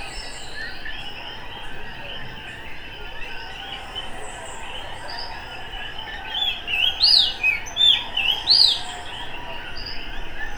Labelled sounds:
Puerto Rican Oriole (Icterus portoricensis)
- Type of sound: song